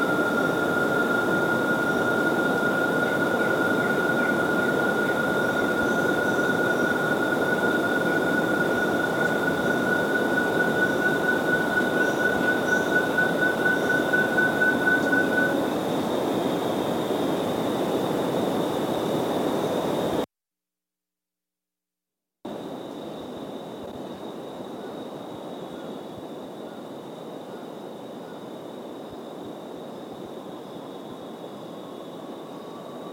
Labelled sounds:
Schwartz's Antthrush (Chamaeza turdina)
- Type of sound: song